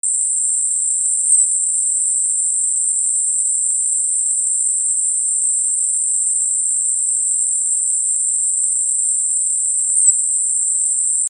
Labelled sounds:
Great Inca Finch (Incaspiza pulchra)
- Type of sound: call
- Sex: male
- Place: Ancash: between Yuracmarca and Yanac, Peru
- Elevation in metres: 2700
- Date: 1987-02-20
- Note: Very poor cut. Bird was collected (ZMUC 104990). Ref.: NK 1987 IB 251-254. Slope with bare sandy soil, stones and rocks, with short grasses, Cortaderia, cacti and bushes (with some Tillandsia)